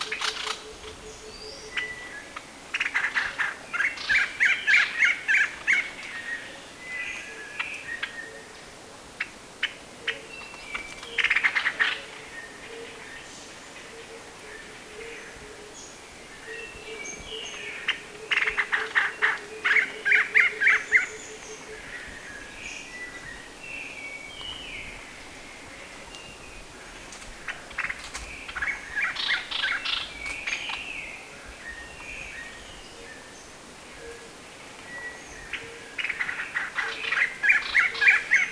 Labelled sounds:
Placid Greenbul (Phyllastrephus placidus)